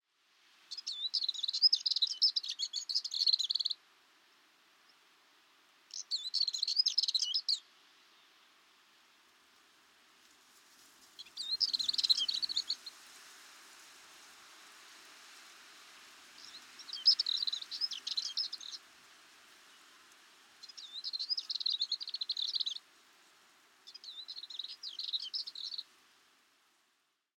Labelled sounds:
Marmora's Warbler (Curruca sarda)
- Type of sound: song
- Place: Vallée de Tavignano, Corsica, France
- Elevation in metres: 550
- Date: 2021-06-26 10:30